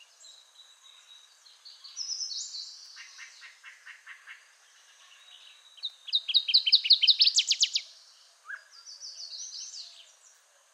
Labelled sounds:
Northern Waterthrush (Parkesia noveboracensis)